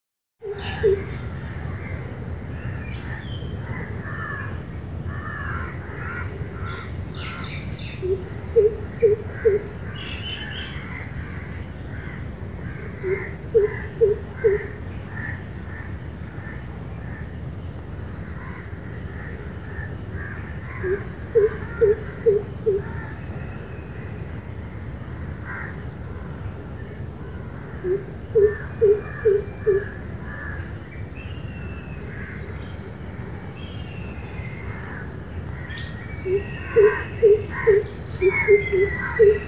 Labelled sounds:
Greater Coucal (Centropus sinensis)
- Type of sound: call
- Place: Indian Institute of Technology Bombay, Mumbai Suburban, Maharashtra, India
- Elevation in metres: 50
- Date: 2020-08-01 10:30